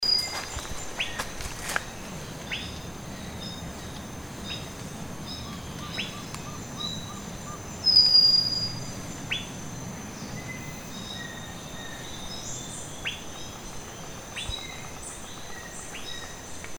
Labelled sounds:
Great Curassow (Crax rubra)
- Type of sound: alarm call
- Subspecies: rubra
- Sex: male
- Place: Altos del Torreón, Altos de Cerro Azul, Panama
- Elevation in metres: 800
- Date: 2015-05-09 14:30
- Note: A male disturbed on the Calle Maipo trail. Probably calling to unseen female